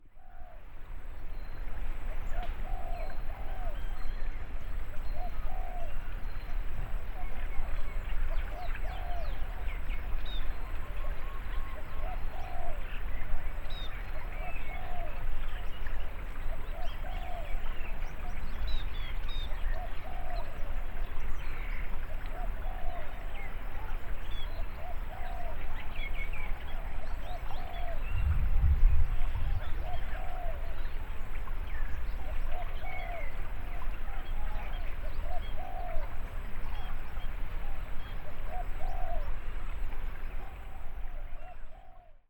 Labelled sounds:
Spotted Dove (Spilopelia chinensis)
- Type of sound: song
- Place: Mae Win, Mae Wang District, Chiang Mai, Thailand
- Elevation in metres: 550
- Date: 2023-11-09 10:30